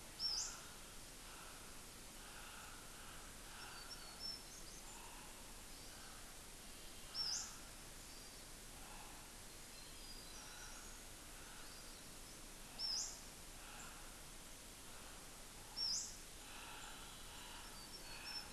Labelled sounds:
Pacific-slope Flycatcher (Empidonax difficilis)
- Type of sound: song
- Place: Ramsay Island, Haida Gwaii, British Columbia, Canada
- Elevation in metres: 20
- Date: 2013-06-01 06:30
- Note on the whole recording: SM2, unmodified